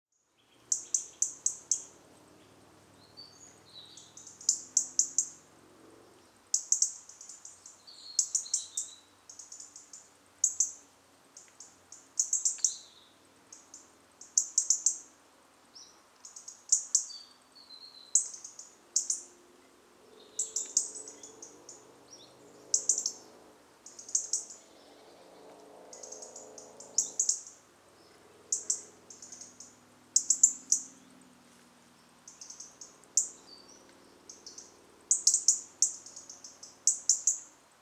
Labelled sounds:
European Robin (Erithacus rubecula)
- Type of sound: call
- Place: L'âne qui vole (near Cordes-sur-Ciel), Tarn, Occitanie, France
- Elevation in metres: 180
- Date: 2023-09-24 13:10